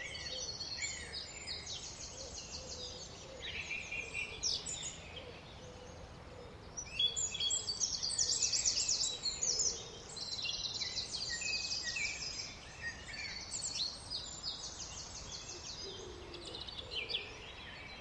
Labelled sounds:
Song Thrush (Turdus philomelos)
- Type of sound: song